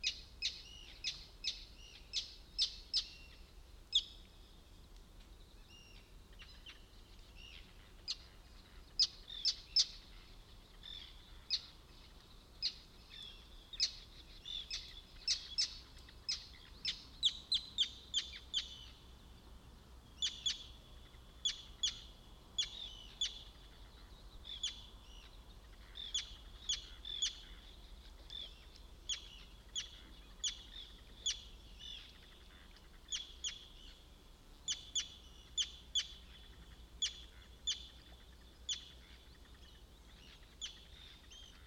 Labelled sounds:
Arctic Tern (Sterna paradisaea)